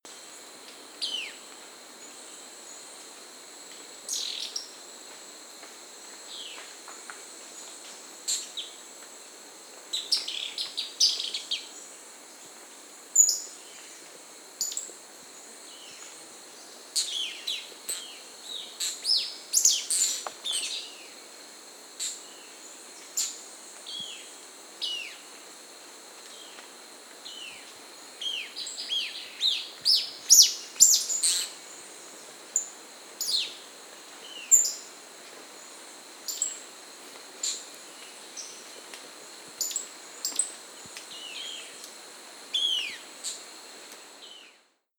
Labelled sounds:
Golden-headed Manakin (Ceratopipra erythrocephala)
- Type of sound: song
- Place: Rio Claro, Doradal, Antioquia, Colombia
- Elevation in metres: 400
- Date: 2018-07-14 05:00